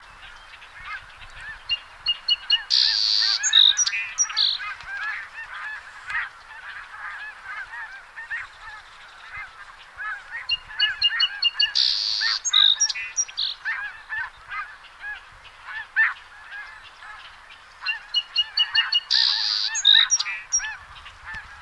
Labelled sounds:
Song Sparrow (Melospiza melodia)
- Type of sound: song
- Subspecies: heermanni
- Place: Salton Sea, CA, United States
- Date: 2007-02-14 07:50
- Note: ID certainty 100%. (Archiv. tape 500 side A track 40 seq. A)